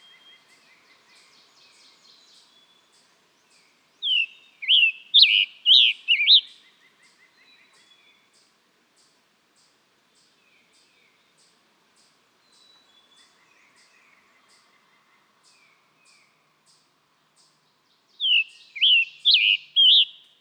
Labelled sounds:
Scarlet Tanager (Piranga olivacea)
- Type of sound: song